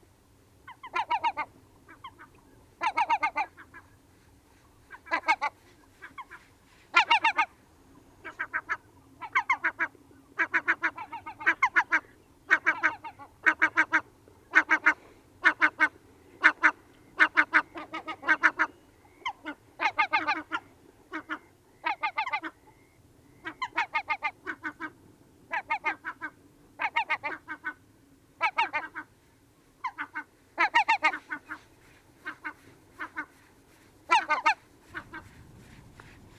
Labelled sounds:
Glaucous Gull (Larus hyperboreus)